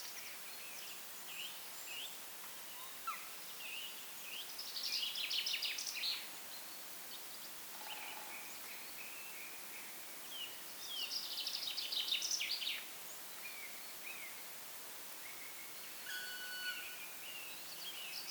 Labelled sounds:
Black Woodpecker (Dryocopus martius)